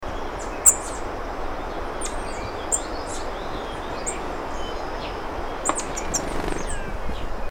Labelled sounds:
Flame-faced Tanager (Tangara parzudakii)
- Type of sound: call
- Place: Distrito Metropolitano de Quito, Pichincha, Ecuador
- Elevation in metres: 1900
- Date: 2014-07-08 10:30